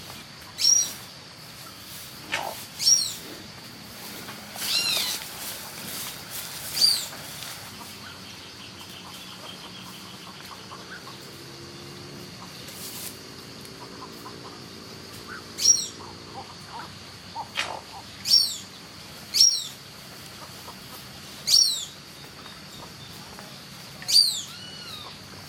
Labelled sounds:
Social Flycatcher (Myiozetetes similis)
- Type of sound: song
- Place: Piscicultura - Goiânia, Goiânia, Goiás, Brazil
- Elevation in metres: 700
- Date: 2023-01-02 18:56
- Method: in the hand